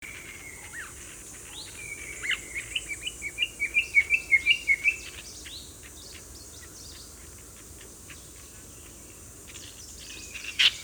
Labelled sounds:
Malabar Woodshrike (Tephrodornis sylvicola)
- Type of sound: call
- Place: Bhagwan Mahaveer Sanctuary And Mollem National Park (near Mollem), South Goa, Goa, India
- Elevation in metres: 220
- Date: 2011-03-31 09:30